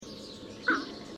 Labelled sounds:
Squacco Heron (Ardeola ralloides)
- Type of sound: flight call
- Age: adult
- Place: Embassament d'Utxesa-Secà, Segrià, Catalunya, Spain
- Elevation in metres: 150
- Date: 2022-07-15 09:00